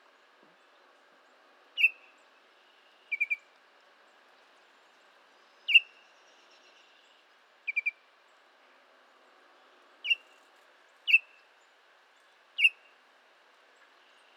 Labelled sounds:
Baltimore Oriole (Icterus galbula)